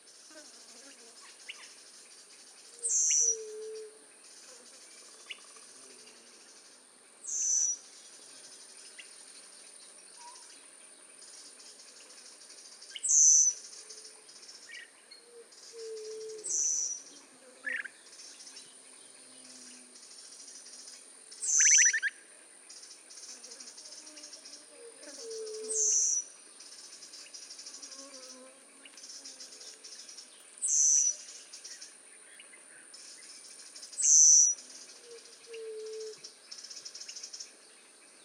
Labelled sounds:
Blue-black Grassquit (Volatinia jacarina)
- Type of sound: song